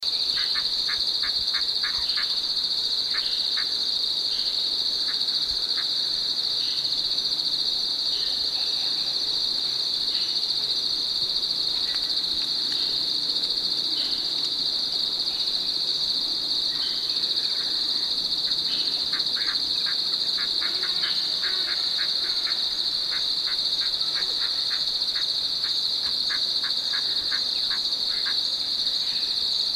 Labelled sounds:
Tanzanian Illadopsis (Illadopsis distans)
- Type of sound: call, subsong
- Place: Amani_East_Usambara_Tanzania, Tanzania
- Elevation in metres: 1071
- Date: 2022-05-23 15:51